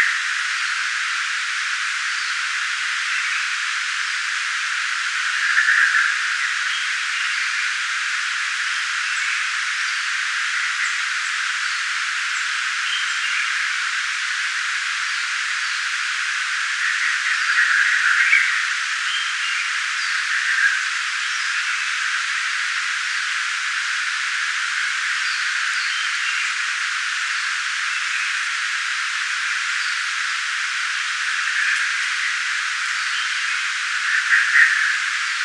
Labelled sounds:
Little Greenbul (Eurillas virens)
- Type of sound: call